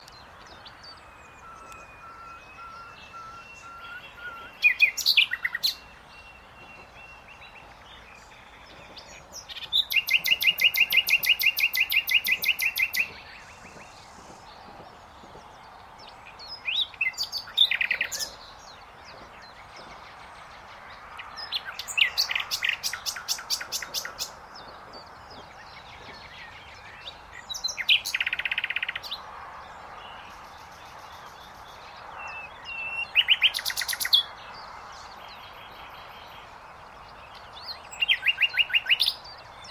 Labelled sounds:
Common Nightingale (Luscinia megarhynchos)
- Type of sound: song
- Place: Karlsruhe (near Oberhausen-Rheinhausen), Karlsruhe, Baden-Württemberg, Germany
- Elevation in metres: 100
- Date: 2015-04-26 09:30